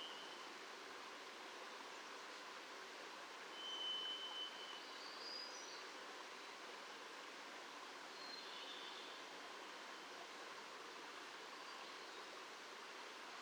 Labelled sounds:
Varied Thrush (Ixoreus naevius)
- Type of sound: song